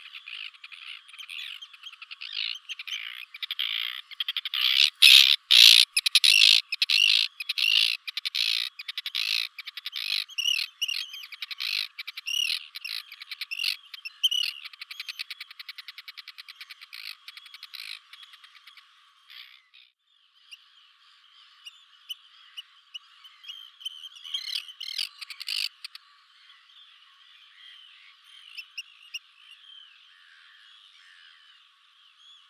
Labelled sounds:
Arctic Tern (Sterna paradisaea)
- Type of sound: call